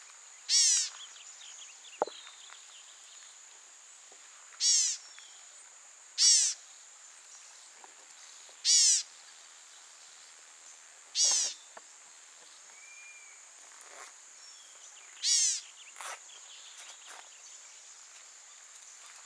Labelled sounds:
Black-capped Gnatcatcher (Polioptila nigriceps)
- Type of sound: call